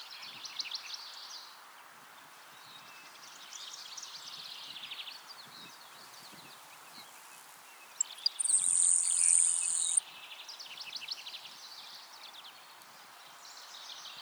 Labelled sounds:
Grasshopper Sparrow (Ammodramus savannarum)
- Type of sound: song